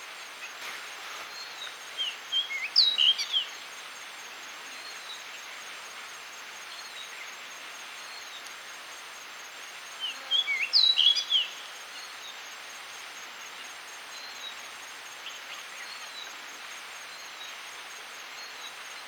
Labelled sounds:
Pied Bush Chat (Saxicola caprata)